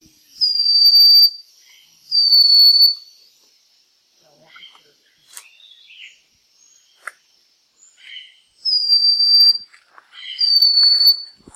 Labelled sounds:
Southern Nightingale-Wren (Microcerculus marginatus)
- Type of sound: call
- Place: Wilson Botanical Garden, Las Cruces, Puntaneras, Costa Rica
- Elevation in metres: 1200
- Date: 2014-03-26 08:00